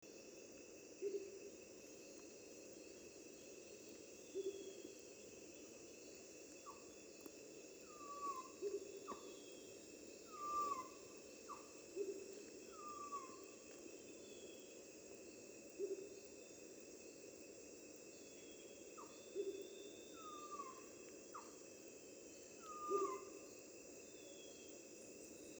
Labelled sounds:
Rufous Motmot (Baryphthengus martii)
- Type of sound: song
- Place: Parque Nacional da Serra do Divisor, State of Acre, Brazil
- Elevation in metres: 340
- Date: 2021-10-04 06:00